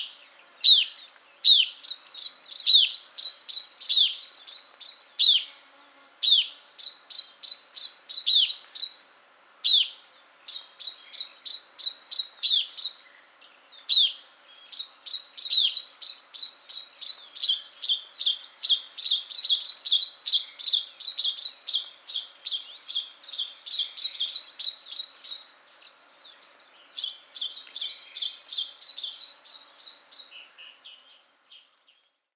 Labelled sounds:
Hill Prinia (Prinia superciliaris)